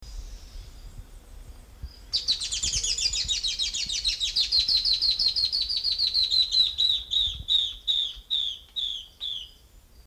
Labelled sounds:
Coiba Spinetail (Cranioleuca dissita)
- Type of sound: song
- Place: Coiba Island, Panama
- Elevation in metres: 0
- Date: 2006-08-10
- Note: subspecies Coiba Spinetail in response to playback